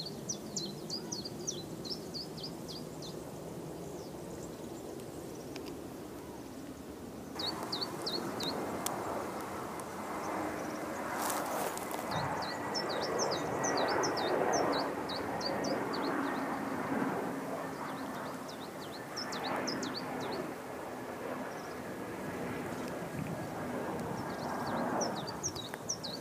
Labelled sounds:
Common Chiffchaff (Phylloscopus collybita)
- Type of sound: song